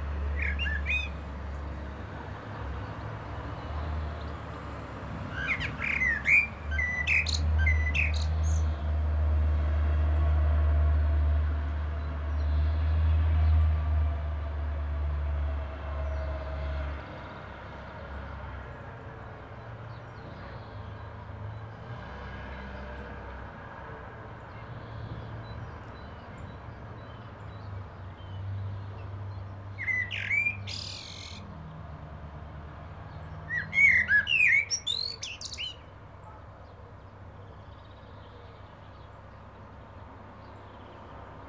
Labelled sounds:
Common Blackbird (Turdus merula)
- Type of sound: song